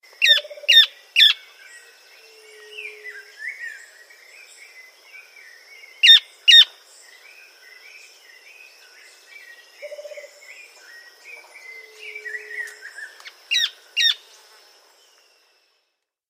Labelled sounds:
Black-hooded Antwren (Formicivora erythronotos)
- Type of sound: call
- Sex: male
- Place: Mambucaba, Rio de Janeiro, Brazil
- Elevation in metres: 20
- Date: 2016-09-01 11:00